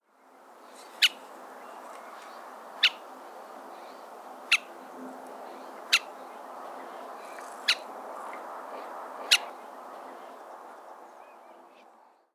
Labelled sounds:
California Thrasher (Toxostoma redivivum)
- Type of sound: call
- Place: Baywood-Los Osos, San Luis Obispo County, California, United States
- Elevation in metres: 20
- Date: 2014-10-12 11:28
- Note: Seen in shrub bush at edge of Elfin Forest Preserve overlooking back end of Morro Bay